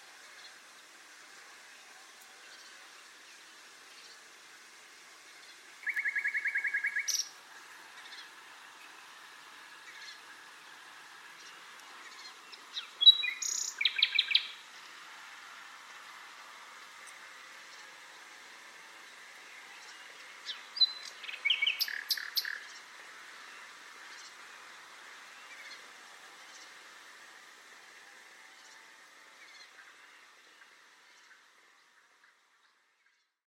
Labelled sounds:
Common Nightingale (Luscinia megarhynchos)
- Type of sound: song